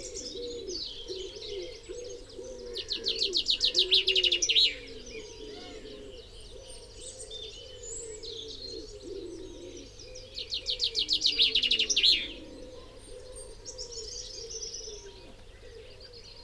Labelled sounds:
Common Chaffinch (Fringilla coelebs)
- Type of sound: song